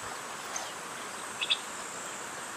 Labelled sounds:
Forbes's Blackbird (Anumara forbesi)
- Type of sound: call
- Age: adult
- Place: Reserva Biológica de Pedra Talhada, Quebrangulo, Alagoas, Brazil
- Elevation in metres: 600
- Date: 2022-01-10 12:31